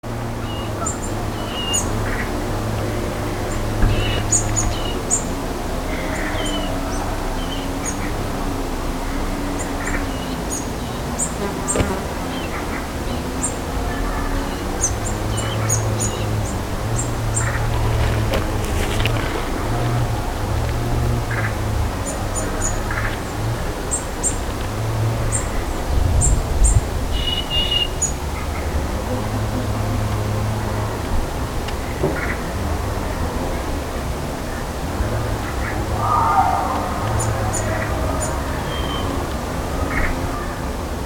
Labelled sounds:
Wood Warbler (Phylloscopus sibilatrix)
- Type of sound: begging call, call
- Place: Viktoriya, gorod Cheboksary, Chuvashia, Russian Federation
- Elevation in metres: 120
- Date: 2019-08-04 09:30